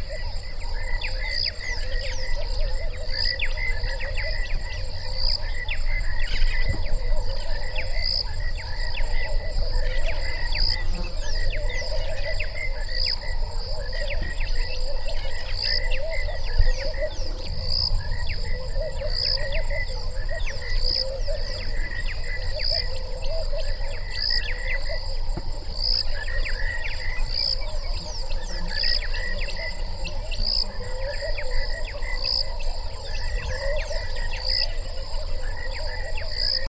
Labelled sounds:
Monotonous Lark (Mirafra passerina)
- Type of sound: song
- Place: Kruger Park, Ehlanzeni, Mpumalanga, South Africa
- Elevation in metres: 360
- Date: 2017-03-05 06:30
- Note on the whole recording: Hundreds of larks displaying and calling from the trees and shrubs in the grassland